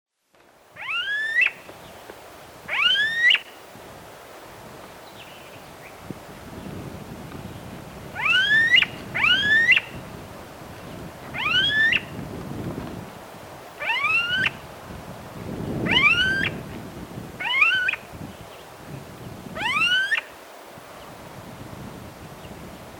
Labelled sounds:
Smooth-billed Ani (Crotophaga ani)
- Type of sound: call
- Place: Eleuthera Island, Bahamas
- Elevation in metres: 0
- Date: 2008-04-28